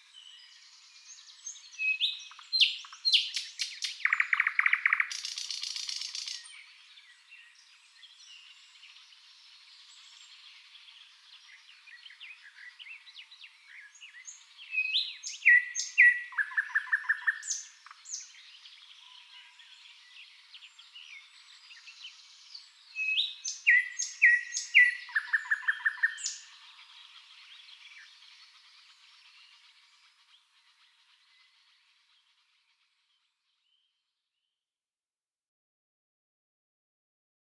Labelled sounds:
Thrush Nightingale (Luscinia luscinia)
- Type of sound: song